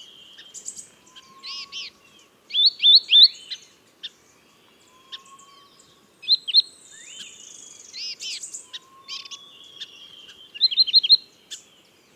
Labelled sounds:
Green Shrike-babbler (Pteruthius xanthochlorus)
- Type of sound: song